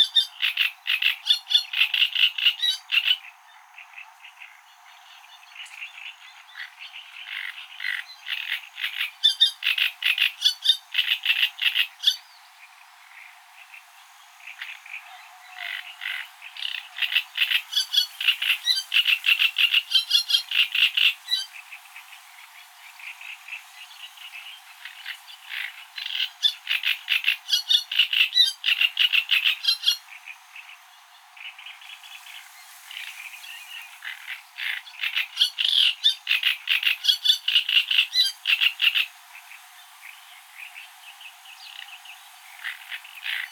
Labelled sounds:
Great Reed Warbler (Acrocephalus arundinaceus)
- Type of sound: song